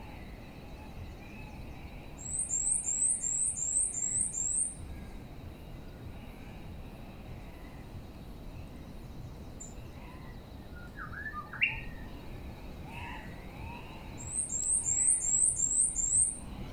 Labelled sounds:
Fawn-breasted Tanager (Pipraeidea melanonota)